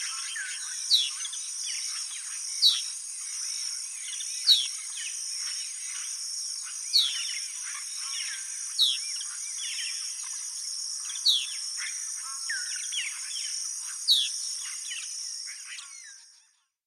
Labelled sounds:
Chestnut-capped Blackbird (Chrysomus ruficapillus)
- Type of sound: call
- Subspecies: frontalis
- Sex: male
- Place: Reserva Ecológica de Guapi Açu (REGUA), RJ, Brazil
- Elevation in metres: 30
- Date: 2015-10-21 18:00